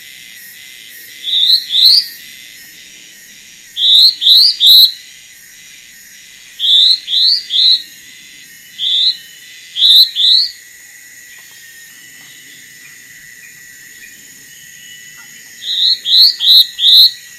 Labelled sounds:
Yellow-bellied Bulbul (Alophoixus phaeocephalus)
- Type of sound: call
- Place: Panti Bird Sanctuary, Johor, Malaysia
- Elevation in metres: 30
- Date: 2014-07-20 10:30